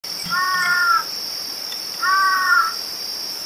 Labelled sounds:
Variable Antshrike (Thamnophilus caerulescens)
- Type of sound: song
- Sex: male
- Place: FLONA de São Francisco de Paula, Rio Grande do Sul, Brazil
- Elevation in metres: 900
- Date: 2018-03-05 16:32